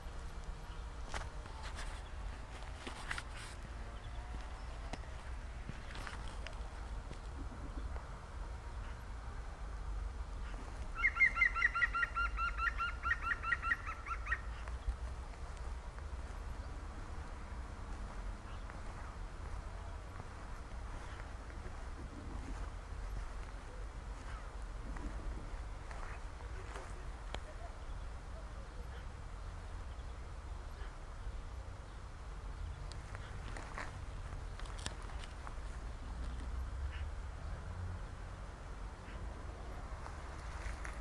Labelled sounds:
European Greenfinch (Chloris chloris)
- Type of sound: song